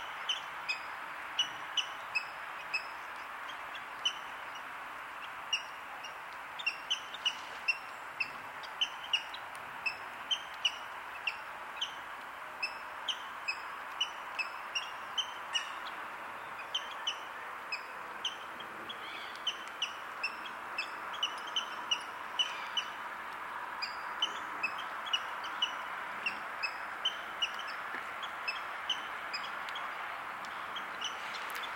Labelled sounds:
Water Rail (Rallus aquaticus)
- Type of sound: call